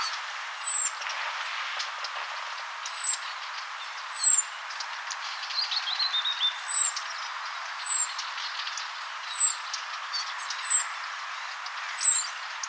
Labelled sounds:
European Robin (Erithacus rubecula)
- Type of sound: call
- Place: Ervedal, Avis, Portalegre, Portugal
- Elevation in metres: 200
- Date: 2022-10-26 08:30